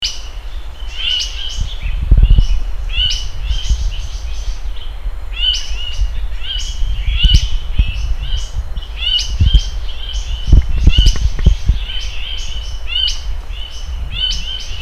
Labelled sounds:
Olive Bulbul (Iole viridescens)
- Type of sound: call
- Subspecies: viridescens
- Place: Taksinmaharat national park, Tambon Mae Tho, Amphoe Mueang Tak, Chang Wat Tak, Thailand
- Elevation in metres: 550
- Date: 2011-12-01 17:30